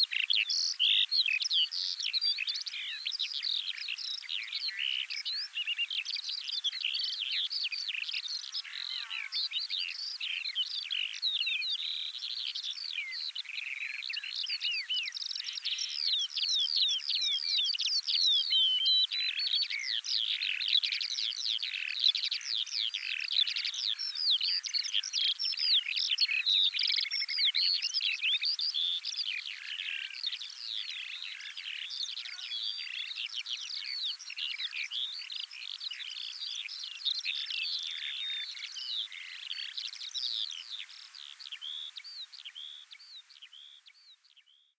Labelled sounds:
Eurasian Skylark (Alauda arvensis)
- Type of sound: song